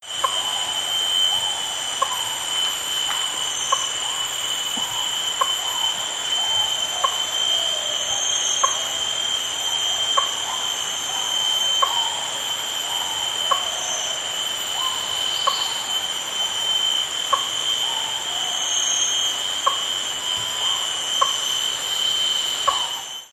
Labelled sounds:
Chestnut-bellied Malkoha (Phaenicophaeus sumatranus)
- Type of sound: call
- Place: Mersing (near Kahang), Johor, Malaysia
- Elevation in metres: 260
- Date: 2019-08-31 16:30